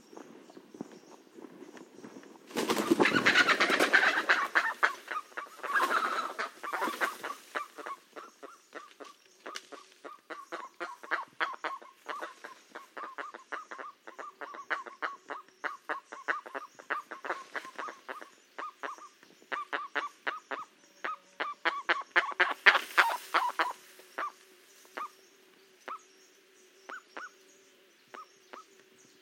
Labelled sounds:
Andean Guan (Penelope montagnii)
- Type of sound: call
- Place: Cesar, Manaure, Serranía del Perijá, arriba de El Cinco, Colombia
- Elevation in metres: 2750
- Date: 2016-12-14 11:30